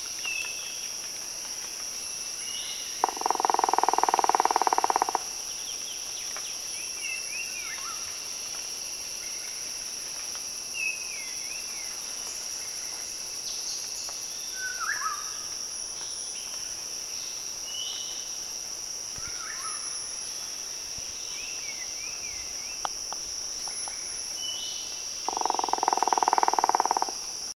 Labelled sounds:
Buff-necked Woodpecker (Meiglyptes tukki)
- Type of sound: drumming